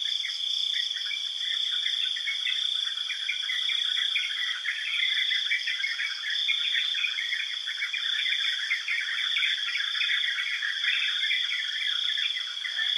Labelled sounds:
Yellow-vented Bulbul (Pycnonotus goiavier)